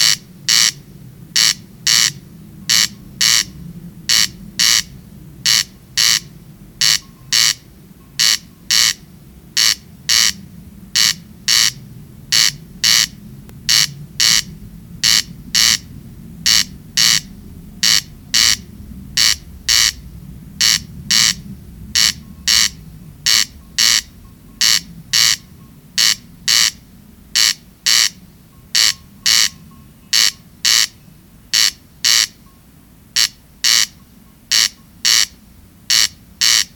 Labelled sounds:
Corn Crake (Crex crex)
- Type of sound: song